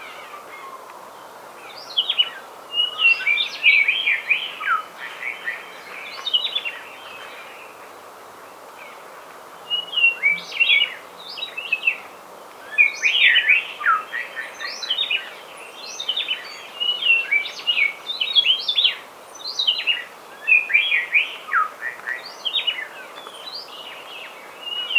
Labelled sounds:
Spot-breasted Wren (Pheugopedius maculipectus)
- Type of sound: song